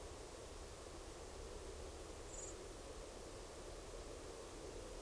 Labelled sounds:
Common Blackbird (Turdus merula)
- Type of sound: flight call, nocturnal flight call
- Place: Tjele, Viborg Municipality, Central Denmark Region, Denmark
- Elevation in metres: 10
- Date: 2021-12-20 21:30